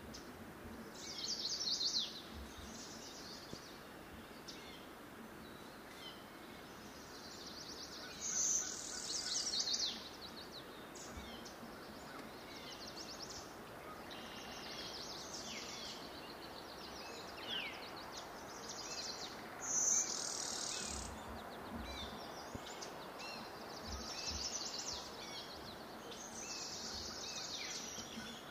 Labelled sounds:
Blue-winged Warbler (Vermivora cyanoptera)
- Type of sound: song